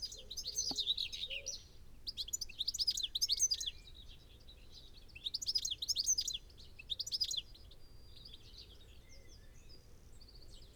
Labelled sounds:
European Goldfinch (Carduelis carduelis)
- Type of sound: call, flight call
- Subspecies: carduelis
- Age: adult
- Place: Ryedale District (near Malton), North Yorkshire, England, United Kingdom
- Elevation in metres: 170
- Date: 2021-07-22 07:10